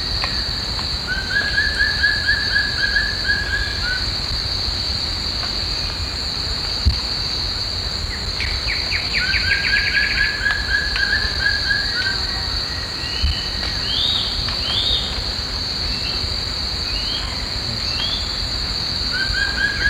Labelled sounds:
Wing-barred Piprites (Piprites chloris)